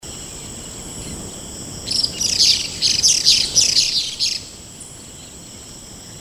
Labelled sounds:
Sulphury Flycatcher (Tyrannopsis sulphurea)
- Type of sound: song
- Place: San Lorenzo, Loreto, Peru
- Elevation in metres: 160
- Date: 2013-06-21 09:30